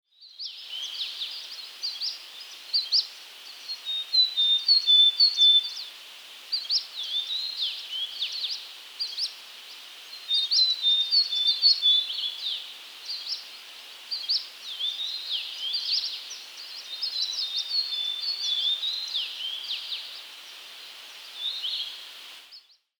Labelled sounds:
Willow Tit (Poecile montanus)
- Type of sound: song
- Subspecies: baicalensis
- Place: Rachmanovskiy lake, Altai, Kazakhstan
- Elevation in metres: 1800
- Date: 2013-07-02 12:00
- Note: Sino-Japanese song type. Same ind as XC146672